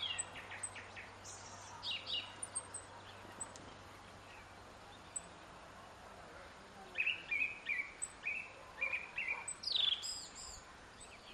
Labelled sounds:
Song Thrush (Turdus philomelos)
- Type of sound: song